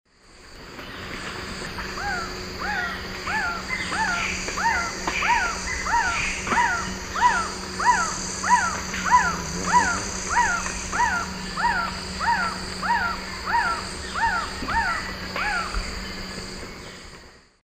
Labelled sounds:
Black-tailed Trogon (Trogon melanurus)
- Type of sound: song
- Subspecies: eumorphus
- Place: Sucumbíos: 'La Selva Jungle Lodge', n bank Río Napo, Ecuador
- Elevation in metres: 220